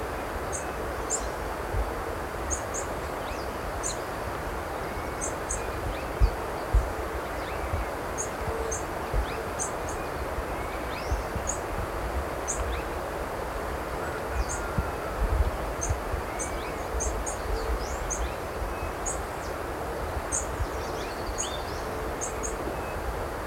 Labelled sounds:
Rufous-chested Tanager (Thlypopsis ornata)
- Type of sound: call